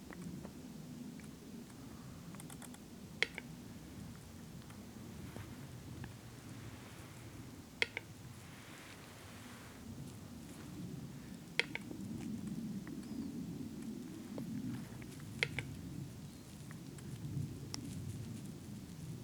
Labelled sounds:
Western Capercaillie (Tetrao urogallus)
- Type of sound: song